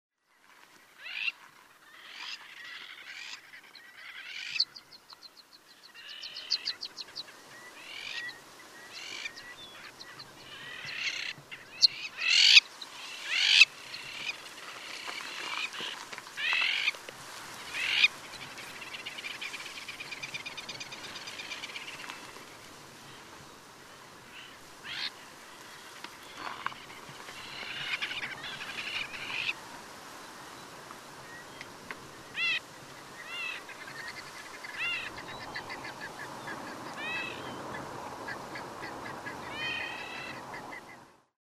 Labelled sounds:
Crowned Lapwing (Vanellus coronatus)
- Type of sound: call
- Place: Chelmsford Nature Reserve, Kwazulu-Natal, South Africa
- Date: 2014-10-26 07:00